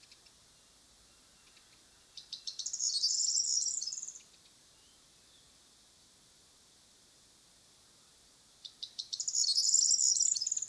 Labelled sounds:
Corn Bunting (Emberiza calandra)
- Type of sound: song